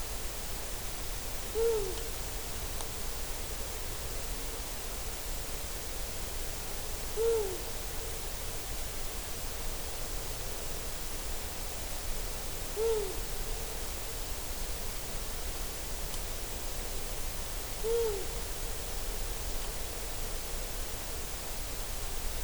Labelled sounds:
Long-eared Owl (Asio otus)